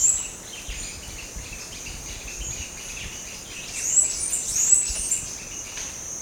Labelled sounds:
Yellow Tyrannulet (Capsiempis flaveola)
- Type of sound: song
- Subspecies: cerula
- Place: Arauquita, Arauca, Colombia
- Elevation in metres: 130
- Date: 2014-11-26 06:29